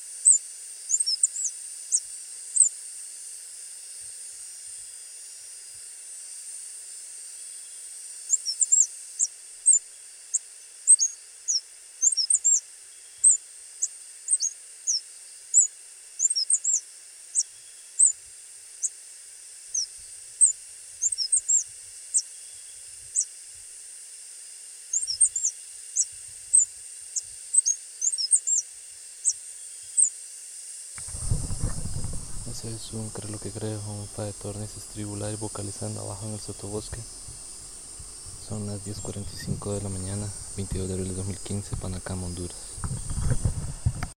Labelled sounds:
Stripe-throated Hermit (Phaethornis striigularis)
- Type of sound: song